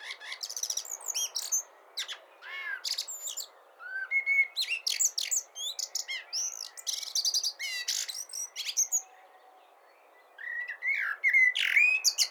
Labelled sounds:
Common Blackbird (Turdus merula)
- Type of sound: song